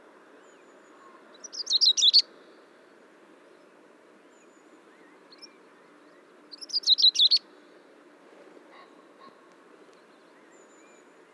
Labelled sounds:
Long-tailed Rosefinch (Carpodacus sibiricus)
- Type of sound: song
- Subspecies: lepidus
- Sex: male
- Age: adult
- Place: Xuanzhong Si (Temple), Jiaocheng, Shanxi Province, China
- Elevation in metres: 1000
- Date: 2012-04-22 08:23
- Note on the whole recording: Normalized to -3dB, low cut filter, perched prominently in open-canopy hillside shrubland. Male on plumage. Weather good. Part of longer .wav recording